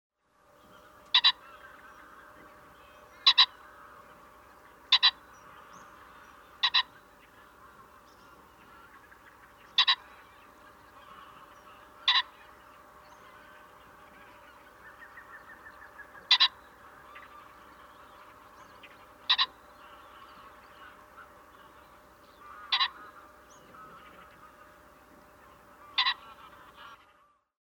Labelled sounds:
Common Pheasant (Phasianus colchicus)
- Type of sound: call, flight call
- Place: Doelpolder, Doel, Oost-Vlaanderen, Belgium
- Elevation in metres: 0
- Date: 2020-11-23 09:00
- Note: Calls of a distant bird